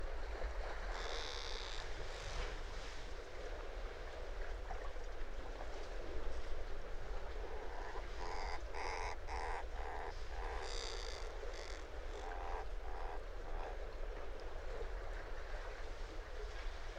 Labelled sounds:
Razorbill (Alca torda)
- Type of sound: call
- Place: Wicklow, County Wicklow, Ireland
- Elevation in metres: 0
- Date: 2022-05-02 21:49